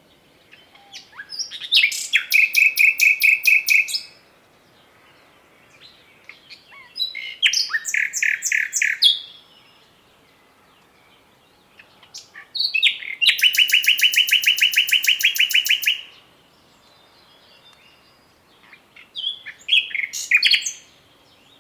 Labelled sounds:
Common Nightingale (Luscinia megarhynchos)
- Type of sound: song